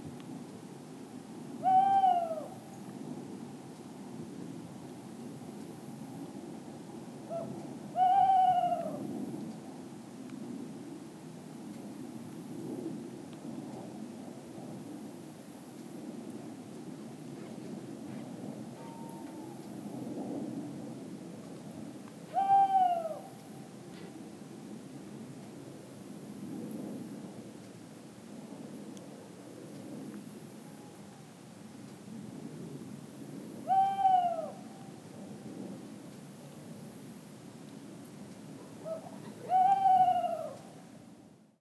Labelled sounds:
Tawny Owl (Strix aluco)
- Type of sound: song